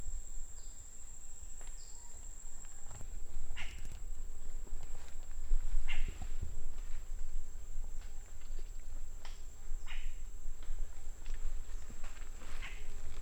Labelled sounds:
Black-tipped Cotinga (Carpodectes hopkei)
- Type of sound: call
- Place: Comunidad Ecomanglar, Vereda La Plata, Municipio Buenaventura, Valle del Cauca, Colombia
- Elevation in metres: 70
- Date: 2014-07-05 07:30
- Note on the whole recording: Dosel, 3 individuos, un macho y dos hembras. Dia soleado, 24 grados centigrados. Bosque Humedo tropical